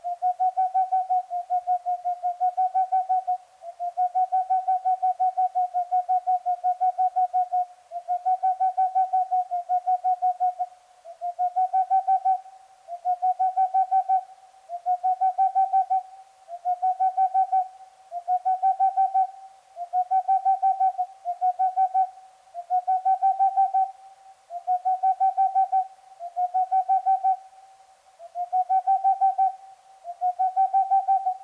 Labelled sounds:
Boreal Owl (Aegolius funereus)
- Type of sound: song